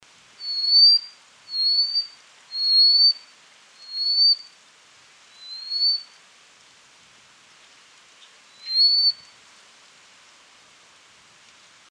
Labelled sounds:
Cinnamon-breasted Warbler (Euryptila subcinnamomea)
- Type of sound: call
- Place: Skitterykloof, South Africa
- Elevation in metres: 550
- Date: 2019-10-22 08:51